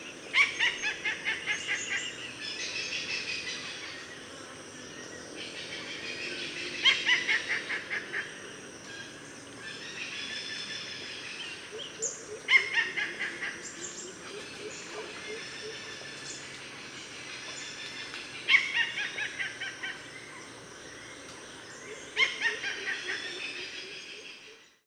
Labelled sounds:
Oriental Pied Hornbill (Anthracoceros albirostris)
- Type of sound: call